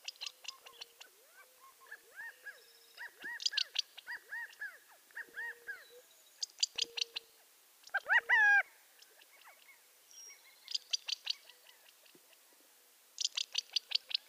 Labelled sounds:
California Quail (Callipepla californica)